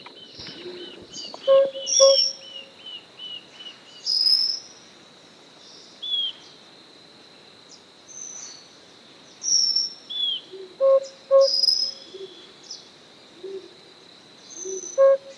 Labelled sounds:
Sunda Cuckoo (Cuculus lepidus)
- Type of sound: song
- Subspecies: lepidus
- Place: Kelimutu, Kabupaten Ende, Nusa Tenggara Timur, Indonesia
- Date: 1998-08-22